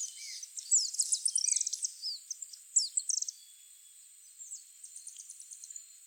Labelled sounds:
Band-rumped Swift (Chaetura spinicaudus)
- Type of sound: flight call
- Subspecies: aetherodroma
- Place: Luis Vargas Torres (Cab. en Playa de Oro) (near Playa de Oro), Eloy Alfaro, Esmeraldas, Ecuador
- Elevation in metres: 90
- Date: 2019-11-07 16:00